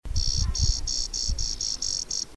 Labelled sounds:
Delicate Prinia (Prinia lepida)
- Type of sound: song
- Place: little rann of kutch gujarat india, India
- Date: 2011-12-30